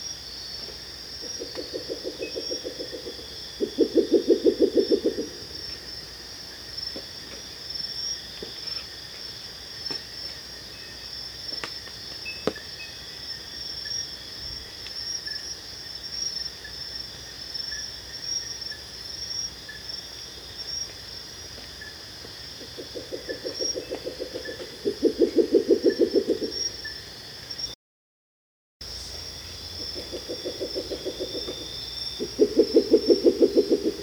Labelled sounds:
Spectacled Owl (Pulsatrix perspicillata)